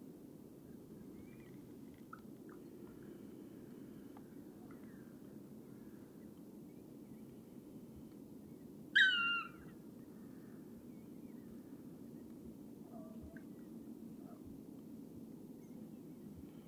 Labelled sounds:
Black Woodpecker (Dryocopus martius)